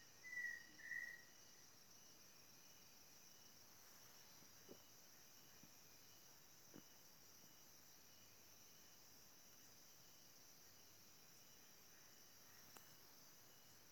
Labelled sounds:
Pheasant Cuckoo (Dromococcyx phasianellus)
- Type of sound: song